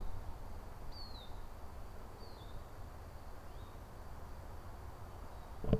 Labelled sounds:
Eurasian Siskin (Spinus spinus)
- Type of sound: call
- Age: adult
- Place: Mata da Machada, Portugal
- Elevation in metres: 10
- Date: 2023-03-17 14:49